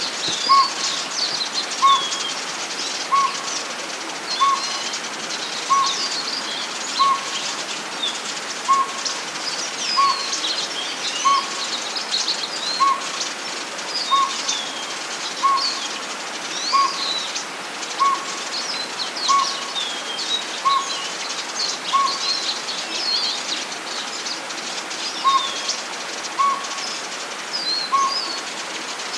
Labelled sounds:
Northern Pygmy Owl (Glaucidium californicum)
- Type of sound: song
- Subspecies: californicum
- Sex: male
- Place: Millard Canyon Campground, Los Angeles County, California, United States
- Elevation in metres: 550
- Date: 2020-01-11 09:20
- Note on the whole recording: Male northern pygmy owl heard in response to whistled imitations. Recorded at a range of about 20 meters while the bird was perched in a California bay tree and while it was being mobbed by several other species. I saw the bird fly into this tree but could not see it while it was making these vocalizations, which are classic male toots. Habitat: deep canyon with a creek. Trees: California bay, coast live oak, canyon live oak, bigleaf maple, white alder, bigcone Douglas-fir. Equipment: Sony PCM-M10 recorder and a Sennheiser ME67 microphone. Edits: trimmed and normalized to -3 dB